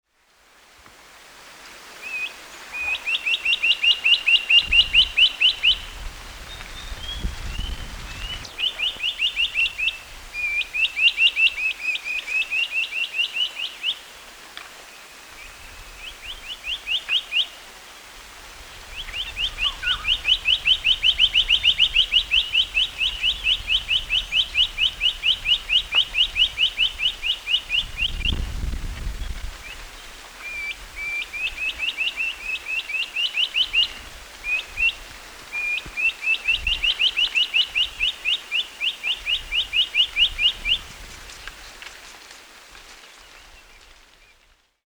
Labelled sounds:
Common Woodshrike (Tephrodornis pondicerianus)
- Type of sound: song
- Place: Tmat Boey, Preah Vihear Province, Cambodia
- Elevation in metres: 100